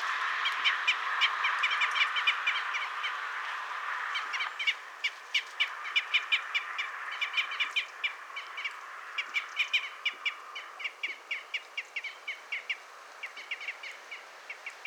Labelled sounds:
Red Crossbill (Loxia curvirostra)